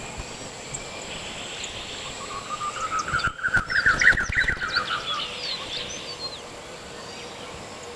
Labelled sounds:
Black Cuckoo (Cuculus clamosus)
- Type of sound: song
- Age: adult
- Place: Gem West (near Imbo), Rangwe, Homa Bay County, Kenya
- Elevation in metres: 1300
- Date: 2023-05-31 07:30